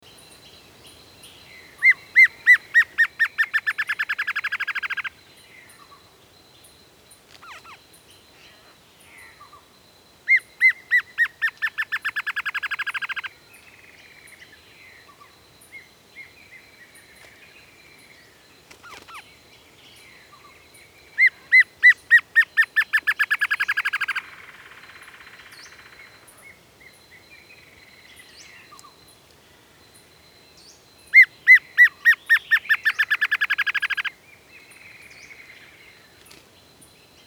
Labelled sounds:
Plain Antvireo (Dysithamnus mentalis)
- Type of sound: song
- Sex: male, uncertain
- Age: adult
- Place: Bonito, Bahia, Brazil
- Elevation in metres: 950
- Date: 2020-09-01 08:30